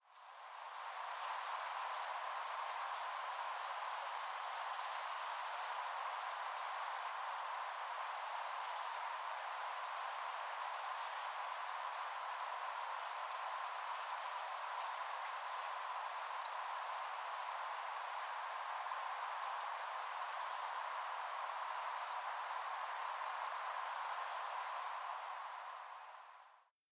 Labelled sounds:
Meadow Pipit (Anthus pratensis)
- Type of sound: nocturnal flight call
- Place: Stockholm, Stockholm Municipality, Stockholms län, Sweden
- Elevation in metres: 40
- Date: 2020-09-15 04:30